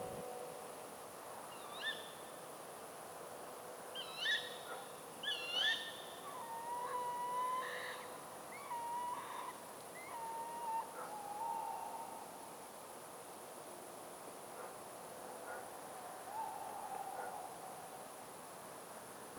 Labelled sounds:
Tawny Owl (Strix aluco)
- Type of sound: alarm call, song
- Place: Tournai, Hainaut, Wallonie, Belgium
- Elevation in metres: 20
- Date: 2020-08-18 23:30